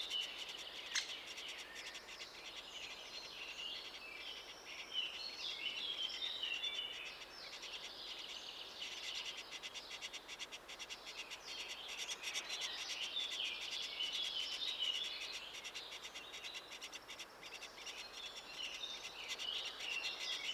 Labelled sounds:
Middle Spotted Woodpecker (Dendrocoptes medius)